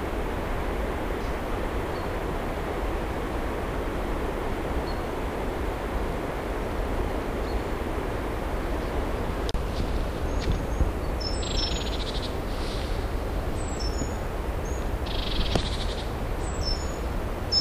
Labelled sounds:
Great Tit (Parus major)